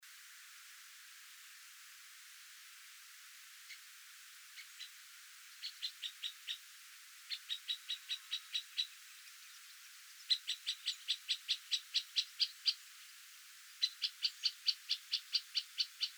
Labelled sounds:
Middle Spotted Woodpecker (Dendrocoptes medius)
- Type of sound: call, contact
- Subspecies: medius
- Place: Mookerhei, Mook en Middelaar, Limburg, Netherlands
- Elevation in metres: 40
- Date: 2018-08-21 09:30